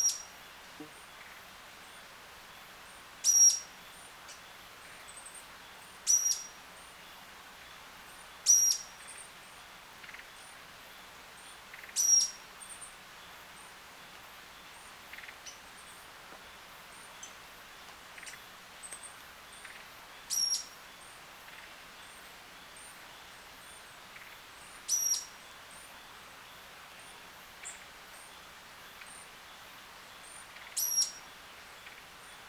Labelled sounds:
Rufous-breasted Flycatcher (Leptopogon rufipectus)
- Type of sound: song